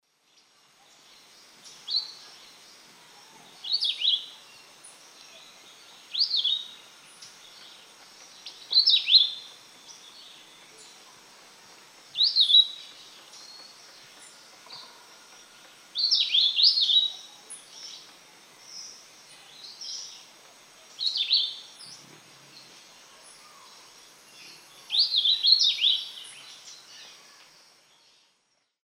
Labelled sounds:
Lesser Greenlet (Pachysylvia decurtata)
- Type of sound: song
- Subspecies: minor
- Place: Esmeraldas: San Miguel, Río Cayapas, Ecuador
- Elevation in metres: 70
- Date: 2001-05-16